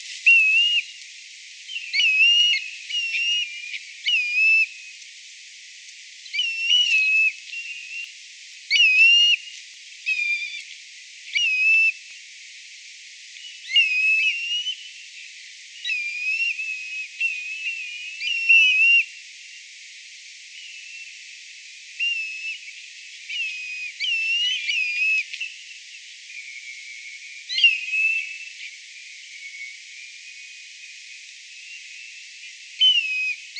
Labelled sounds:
Grey Plover (Pluvialis squatarola)
- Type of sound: call, flight call
- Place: Bajo Bidasoa (near Irun), Gipuzkoa, Basque Country, Spain
- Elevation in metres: 0
- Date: 2013-12-10 12:00